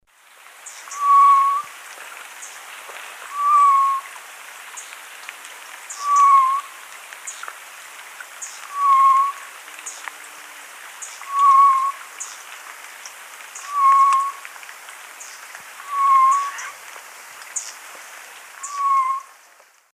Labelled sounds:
Turquoise Jay (Cyanolyca turcosa)
- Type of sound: call, calls
- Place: Pichincha: Mindo area, Ecuador
- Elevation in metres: 1600
- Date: 1997-06-21